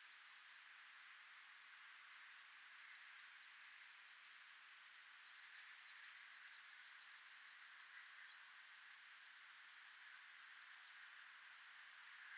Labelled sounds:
Red Avadavat (Amandava amandava)
- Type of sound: call